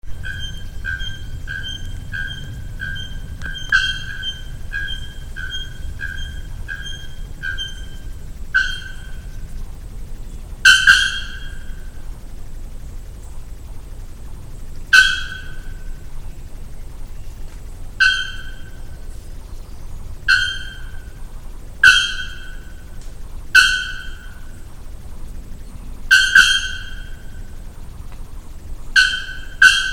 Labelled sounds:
Bare-throated Bellbird (Procnias nudicollis)
- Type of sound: call
- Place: Brazil Botanic Garden of São Paulo, São Paulo State, Brazil
- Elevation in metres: 700
- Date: 2010-10-20